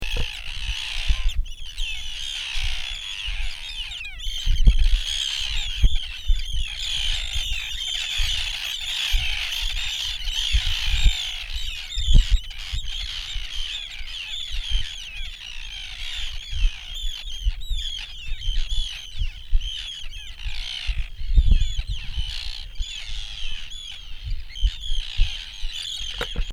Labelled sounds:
Arctic Tern (Sterna paradisaea)
- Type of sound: flight call
- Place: Shetland Islands, Scotland, United Kingdom
- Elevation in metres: 30
- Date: 2019-05-24 12:00
- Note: Calls from birds at colony